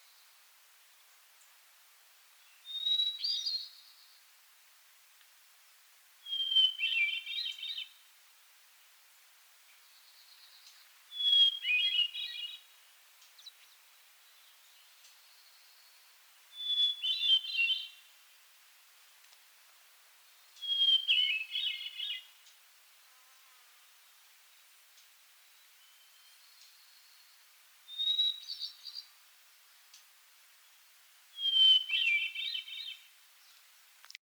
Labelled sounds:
Hermit Thrush (Catharus guttatus)
- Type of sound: song